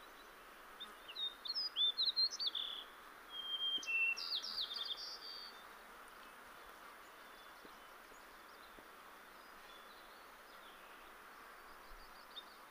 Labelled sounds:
White-crowned Sparrow (Zonotrichia leucophrys)
- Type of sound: song